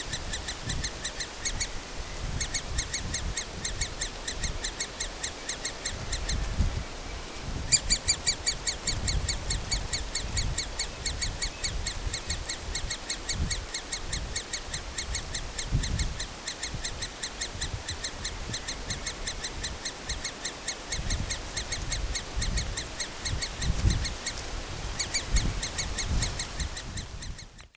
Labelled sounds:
Great Spotted Woodpecker (Dendrocopos major)
- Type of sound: begging call